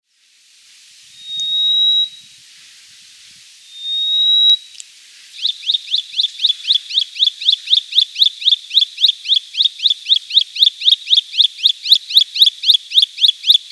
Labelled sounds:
Cinnamon-breasted Warbler (Euryptila subcinnamomea)
- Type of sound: song
- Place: Kagga Kamma PNR, Western Cape, South Africa
- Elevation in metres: 1100
- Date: 2017-09-26 08:00
- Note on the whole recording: Judging that the habitat looked right for this species, I played a recording and a bird popped out immediately on perched atop a nearby boulder stack. It sang and called intensely for serveral minutes, but it was very far and the wind was bad. Consequently this recording is quite heavily reworked and amplified